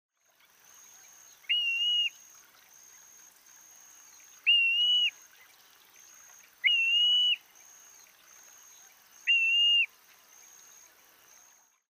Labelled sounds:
Grey Plover (Pluvialis squatarola)
- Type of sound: call
- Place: Peacocks Pocket Road, Merritt Island National Wildlife Refuge, Florida, United States
- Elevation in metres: 0
- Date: 2014-06-05 07:48
- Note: on the lagoon shore